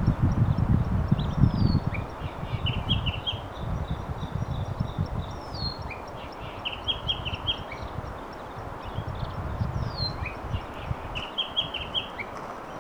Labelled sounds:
Chestnut-vented Warbler (Curruca subcoerulea)
- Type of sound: call